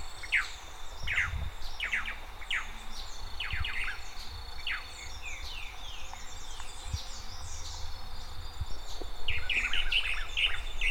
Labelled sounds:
Blue Manakin (Chiroxiphia caudata)
- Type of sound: song